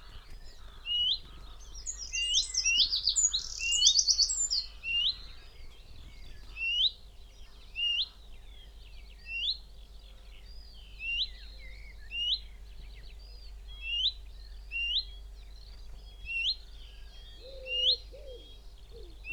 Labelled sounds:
Willow Warbler (Phylloscopus trochilus)